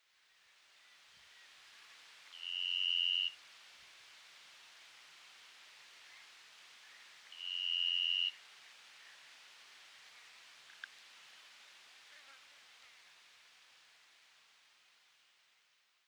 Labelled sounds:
Brubru (Nilaus afer)
- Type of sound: song
- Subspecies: afer
- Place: Les Trois Marigots, Saint-Louis, Senegal
- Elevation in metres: 10
- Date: 2014-05-11 10:30